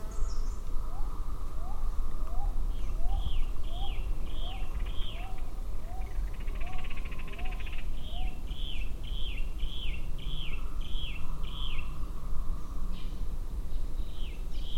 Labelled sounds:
Little Cuckoo-Dove (Macropygia ruficeps)
- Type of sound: song
- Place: Bedugul, Bali, Indonesia
- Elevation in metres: 1100
- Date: 2014-08-08 15:23